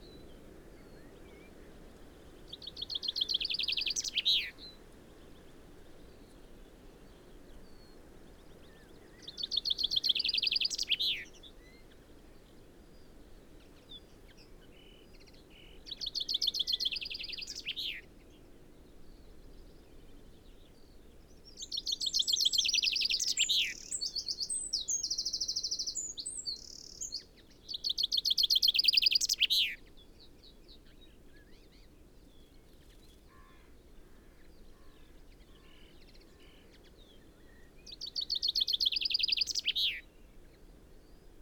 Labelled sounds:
Common Chaffinch (Fringilla coelebs)
- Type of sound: song
- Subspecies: coelebs
- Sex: male
- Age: adult
- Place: Ryedale District, (near Helperthorpe), North Yorkshire, England, United Kingdom
- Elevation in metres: 90
- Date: 2021-06-11 05:43